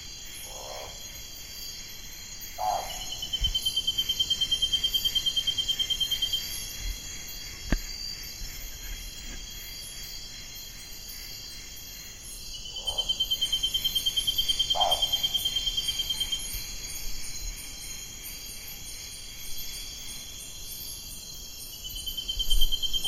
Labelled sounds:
Moluccan Scops Owl (Otus magicus)
- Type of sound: song